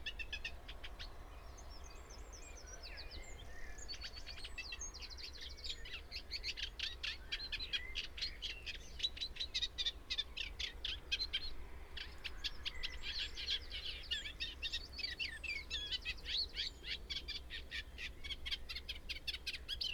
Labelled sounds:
Eurasian Reed Warbler (Acrocephalus scirpaceus)
- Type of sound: song